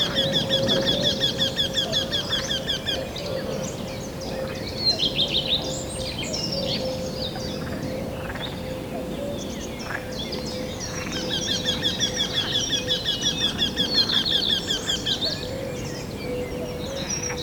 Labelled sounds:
Eurasian Wryneck (Jynx torquilla)
- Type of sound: song